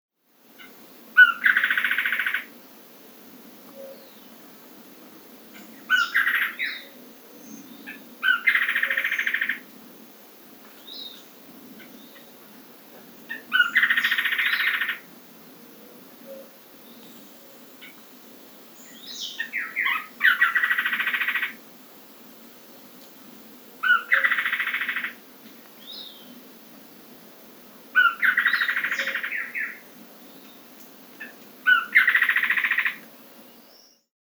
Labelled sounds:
Blackish Antbird (Cercomacroides nigrescens)
- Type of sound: song
- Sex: male
- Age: adult
- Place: Meerzorg, Meerzorg, Commewijne, Suriname
- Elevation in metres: 10
- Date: 2020-12-20 10:30